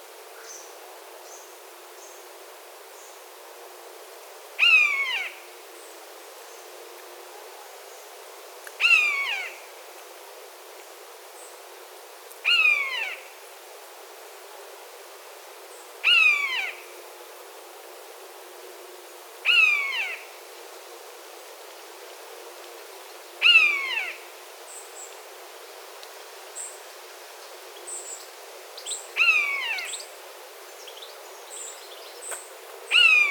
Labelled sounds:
Common Buzzard (Buteo buteo)